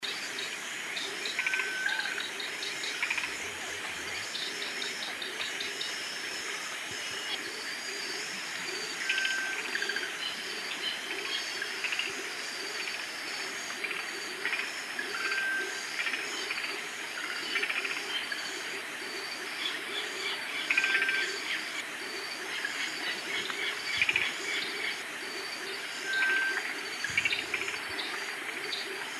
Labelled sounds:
Cinereous Tinamou (Crypturellus cinereus)
- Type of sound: song
- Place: Lagoa Azul, Carolina, Maranhão, Brazil
- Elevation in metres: 160
- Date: 2004-01-31 18:50
- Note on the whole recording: DCB 468-5